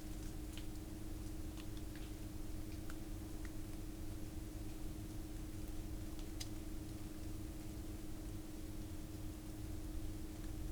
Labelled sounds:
Tawny Owl (Strix aluco)
- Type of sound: call